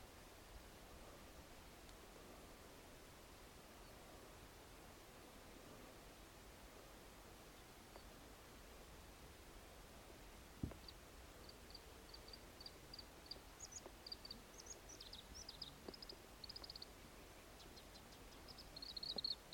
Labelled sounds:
Black-browed Reed Warbler (Acrocephalus bistrigiceps)
- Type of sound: song